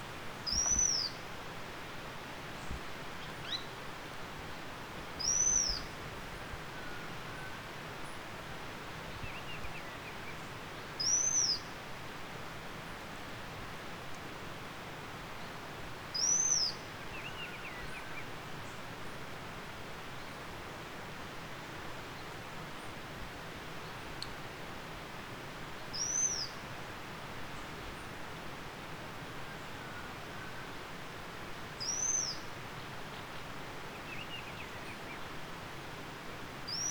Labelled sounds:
Slaty-backed Chat-Tyrant (Ochthoeca cinnamomeiventris)
- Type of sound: song
- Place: Ibague, Tolima, Colombia
- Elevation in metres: 2400
- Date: 2023-03-15 07:00